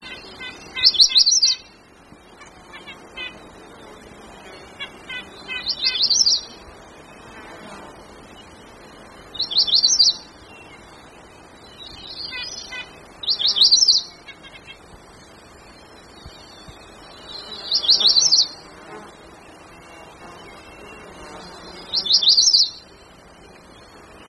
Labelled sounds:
Magnolia Warbler (Setophaga magnolia)
- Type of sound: song
- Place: Mount Rogers, Virginia, United States
- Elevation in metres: 1700
- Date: 2002-05-02 08:30
- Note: highest mountain in Virginia